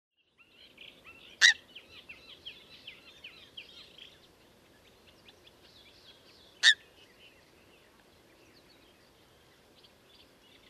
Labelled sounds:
Eurasian Coot (Fulica atra)
- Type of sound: call
- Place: Clinge, Hulst, Zeeland, Netherlands
- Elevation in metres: 0
- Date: 2021-06-16 09:00